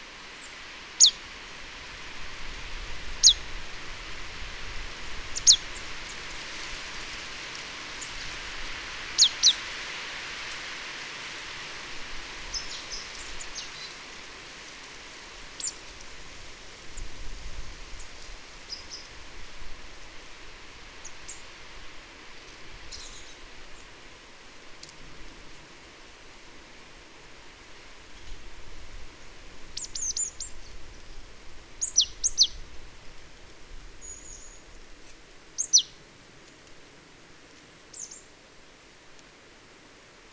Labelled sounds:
Marsh Tit (Poecile palustris)
- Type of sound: alarm call